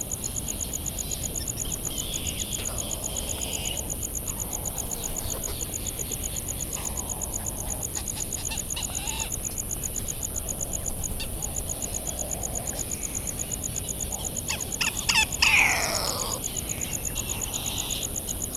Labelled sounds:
Bonin Petrel (Pterodroma hypoleuca)